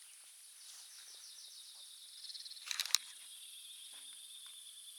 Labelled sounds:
Stripe-throated Jery (Neomixis striatigula)
- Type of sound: song
- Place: Bealanana, Bealanana, Mahajanga, Madagascar
- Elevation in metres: 1200
- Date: 2012-11-23 06:00